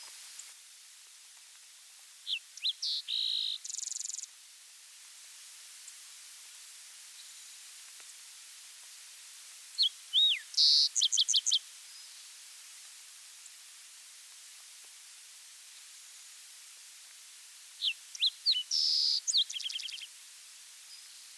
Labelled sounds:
Green-tailed Towhee (Pipilo chlorurus)
- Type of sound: song